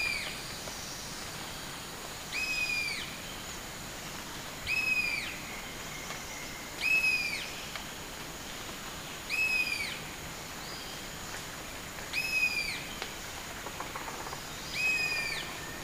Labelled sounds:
Black-and-yellow Broadbill (Eurylaimus ochromalus)
- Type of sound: call